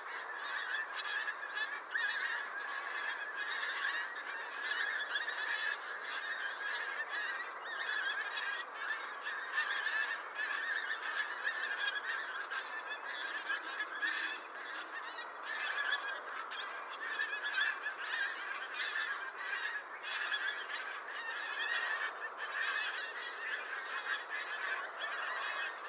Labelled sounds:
Pink-footed Goose (Anser brachyrhynchus)
- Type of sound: nocturnal flight call